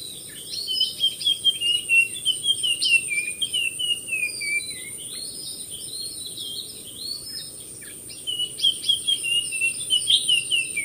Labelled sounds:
Puff-throated Babbler (Pellorneum ruficeps)
- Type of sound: song